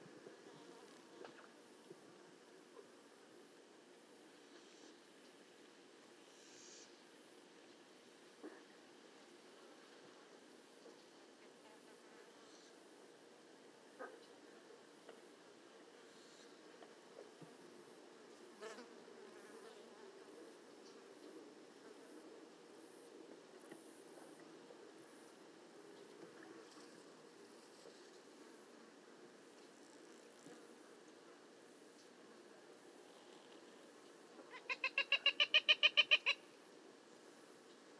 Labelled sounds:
Cooper's Hawk (Accipiter cooperii)
- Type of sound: call